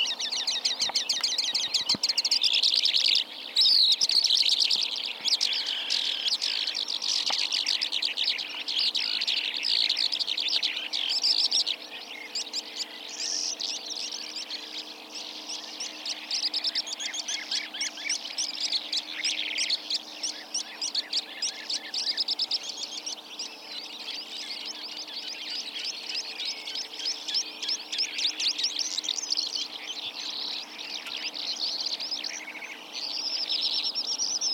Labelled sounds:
Calandra Lark (Melanocorypha calandra)
- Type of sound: song